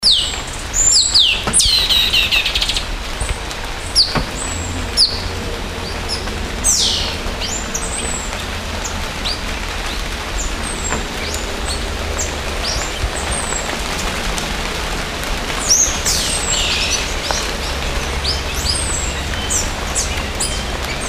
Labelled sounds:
White-throated Shrike-Tanager (Lanio leucothorax)
- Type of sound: call, song
- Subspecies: leucothorax
- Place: Los Lagos, Alajuela. Costa Rica, Costa Rica
- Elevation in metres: 800
- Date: 2011-05-10 11:40